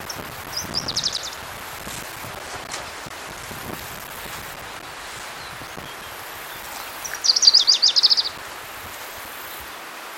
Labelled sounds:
Yellow-streaked Warbler (Phylloscopus armandii)
- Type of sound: song
- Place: Balang Shan Road, Wolong, Sichuan, China
- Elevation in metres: 3600
- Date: 2016-06-03 10:30